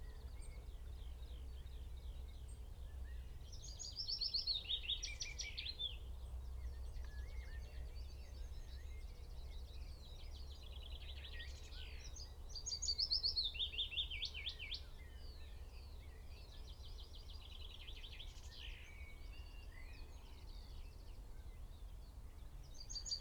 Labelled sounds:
Willow Warbler (Phylloscopus trochilus)
- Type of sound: song